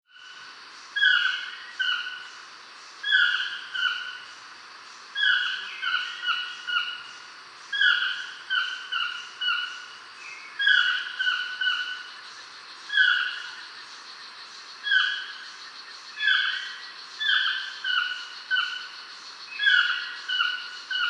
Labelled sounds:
Yellow-throated Toucan (Ramphastos ambiguus)
- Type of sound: song
- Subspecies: swainsonii
- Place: La Selva biological station, Heredia, Costa Rica
- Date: 2010-03-14 08:30